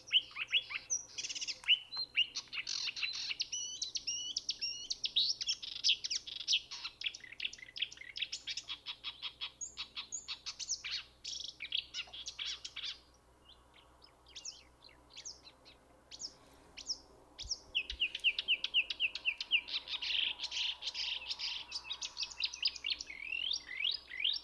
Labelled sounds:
Marsh Warbler (Acrocephalus palustris)
- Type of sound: song